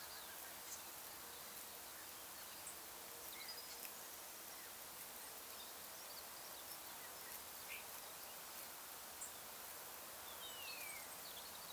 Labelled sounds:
Song Thrush (Turdus philomelos)